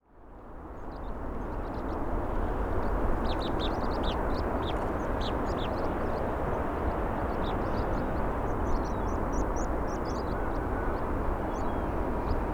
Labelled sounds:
Richard's Pipit (Anthus richardi)
- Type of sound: flight call
- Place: Filey, North Yorkshire, United Kingdom
- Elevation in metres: 50
- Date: 2022-01-18 12:00
- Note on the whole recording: Long-staying 1st winter Richard's Pipit. Frequented the Rocket Pole field behind Carr Naze. Tended to associate with Meadow and Rock Pipits - these would take flight first, calling as they did so, and would be followed by the Richard's which was typically vocal. 1211hrs